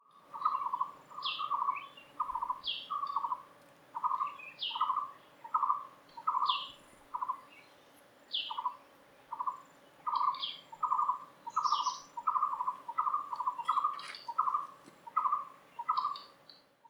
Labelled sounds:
Blue-throated Barbet (Psilopogon asiaticus)
- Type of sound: song
- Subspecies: davisoni
- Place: Tad Kuang Si (spring area), Luang Prabang, Laos
- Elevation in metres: 600
- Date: 2020-12-28 09:00